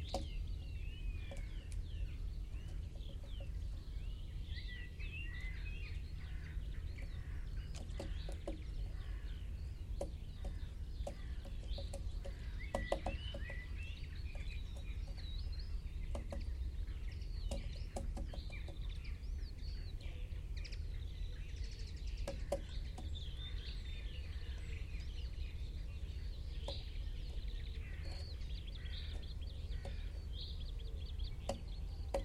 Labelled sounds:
Great Spotted Woodpecker (Dendrocopos major)
- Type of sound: call